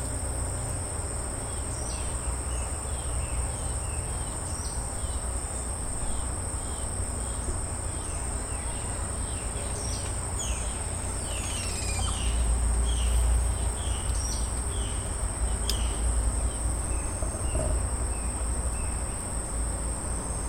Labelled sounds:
Crested Oropendola (Psarocolius decumanus)
- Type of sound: song